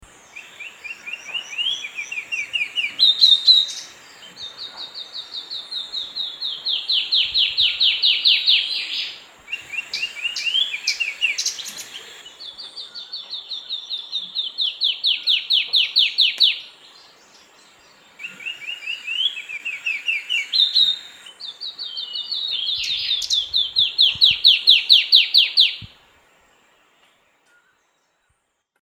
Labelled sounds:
Buff-rumped Warbler (Myiothlypis fulvicauda)
- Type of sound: song, subsong
- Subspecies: veraguensis
- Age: adult
- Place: Bocana de Puriscal, San José, Costa Rica
- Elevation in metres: 650
- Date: 2022-09-16 08:00
- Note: Bird sang an un unsual song (to me) to which the 2nd individual responded with the typical song. No play back used